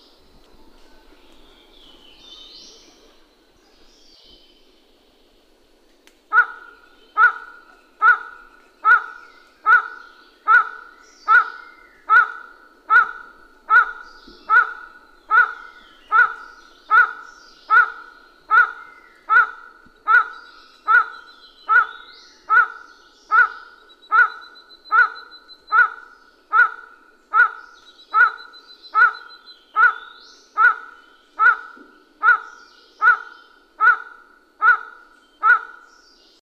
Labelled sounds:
Highland Tinamou (Nothocercus bonapartei)
- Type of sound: song